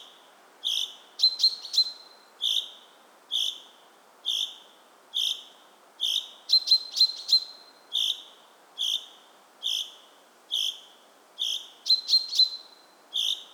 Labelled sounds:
Common Chaffinch (Fringilla coelebs)